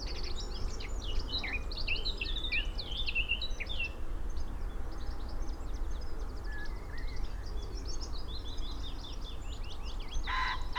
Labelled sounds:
Eurasian Blackcap (Sylvia atricapilla)
- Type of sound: song